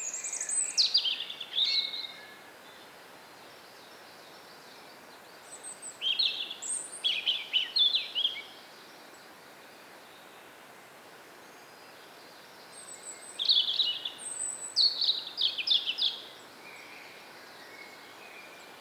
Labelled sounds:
European Robin (Erithacus rubecula)
- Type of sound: song